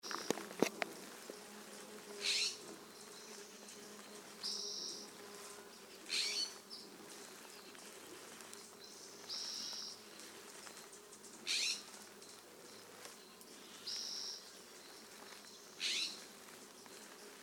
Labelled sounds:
California Scrub Jay (Aphelocoma californica)
- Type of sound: call
- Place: Pinnacles National Park, San Benito County, California, United States
- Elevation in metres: 480
- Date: 2019-05-20 14:00
- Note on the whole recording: a pair of scrub jays were making a lot of noise